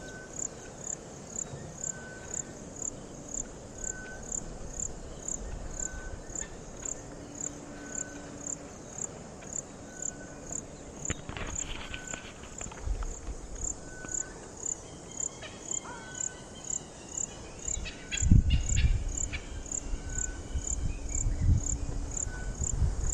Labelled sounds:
Tropical Boubou (Laniarius major)
- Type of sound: song
- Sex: female, male
- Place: Hwange, Matabeleland North, Zimbabwe
- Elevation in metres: 950
- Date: 2014-11-18 09:00